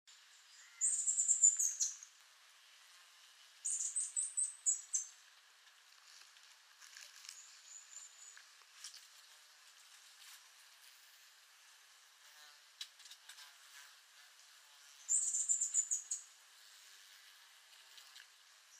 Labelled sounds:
Cinnamon Hummingbird (Amazilia rutila)
- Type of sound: call
- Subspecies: diluta
- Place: Tecuitata (pueblo), Nayarit, Mexico
- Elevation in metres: 500
- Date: 2019-04-27 11:30
- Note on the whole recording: intervals altered at 0:02, 0:22, 0:31, 0:38, 0:48, 0:53, and 1:02; a series of recordings made at the same spot over a ten-minute period, involving naked eye 'Amazilia' type hummingbirds, eventually several definite Cinnamon sightings and nothing else, but overall not fully sure of ID on each cut; Cinnamon certainly the common hummingbird here; both types of call are not inconsistent with what I know from Cinnamon, but I am not expert